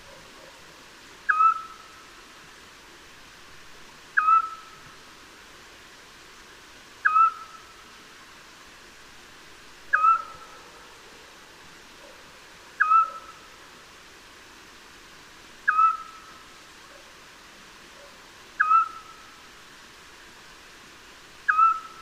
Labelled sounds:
Eurasian Scops Owl (Otus scops)
- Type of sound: song